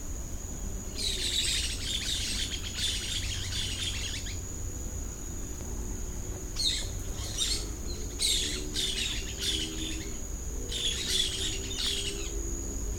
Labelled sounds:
Boat-billed Flycatcher (Megarynchus pitangua)
- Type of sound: song
- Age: adult
- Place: Foz do rio Sucupira, Porto Franco, Maranhão, Brazil
- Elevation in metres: 140
- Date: 2023-07-07 8:55
- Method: in the hand